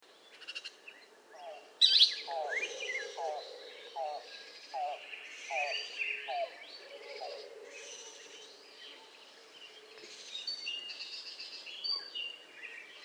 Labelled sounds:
Yellow-billed Cuckoo (Coccyzus americanus)
- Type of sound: song
- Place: Arroyo La Aduana, Álamos, Sonora, Mexico
- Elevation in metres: 500
- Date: 2019-07-23 10:21
- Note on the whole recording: not seen singing, although one was seen flying out of the area afterwards; a.k.a. C. a. occidentalis (controversial subject)